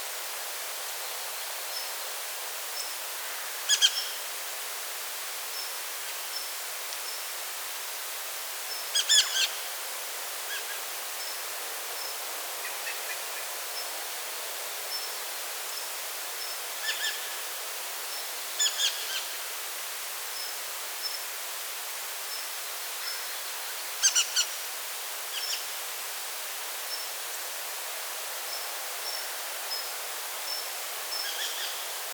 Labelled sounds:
Dusky Thrush (Turdus eunomus)
- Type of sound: call